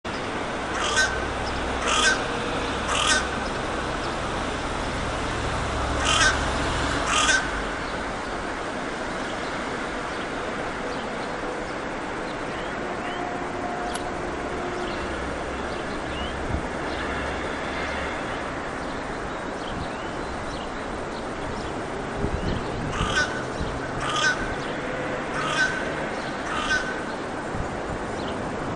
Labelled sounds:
Hooded Crow (Corvus cornix)
- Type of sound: song
- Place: Cherepovets, gorod Cherepovets, Vologodskaya oblast', Russian Federation
- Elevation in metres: 130
- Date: 2006-03-18 10:00